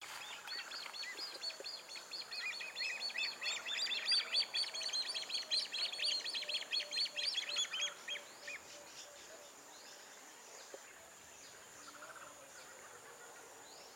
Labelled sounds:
African Pied Hornbill (Lophoceros fasciatus)
- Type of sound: song
- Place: Abrafo Forest, Ghana
- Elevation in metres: 170
- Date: 2022-12-31 07:30